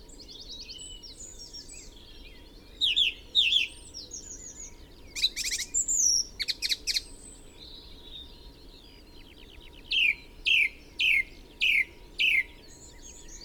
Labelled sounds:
Song Thrush (Turdus philomelos)
- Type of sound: song